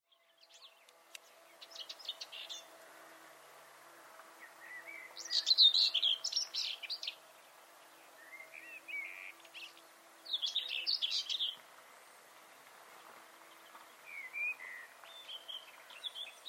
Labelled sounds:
Common Whitethroat (Curruca communis)
- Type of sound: song
- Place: RSPB Coombes Valley, Staffordshire Moorlands, Staffordshire, England, United Kingdom
- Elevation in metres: 260
- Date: 2016-05-15 17:00